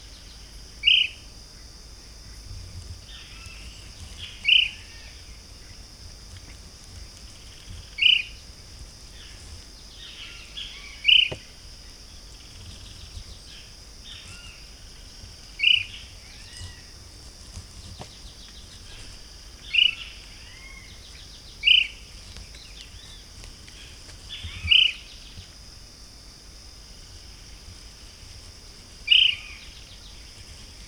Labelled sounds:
Short-crested Flycatcher (Myiarchus ferox)
- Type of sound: call
- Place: Reserva Ecológica de Guapiaçu, RJ, Brazil
- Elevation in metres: 30
- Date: 2011-05-23 10:38